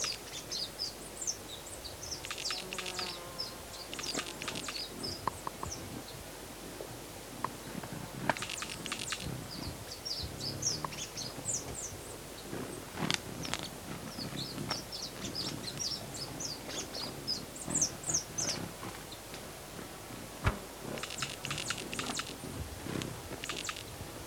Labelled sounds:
Tyrian Metaltail (Metallura tyrianthina)
- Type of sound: call